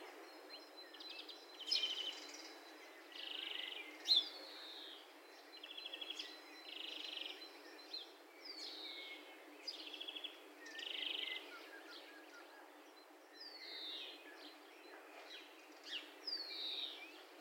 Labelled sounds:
House Sparrow (Passer domesticus)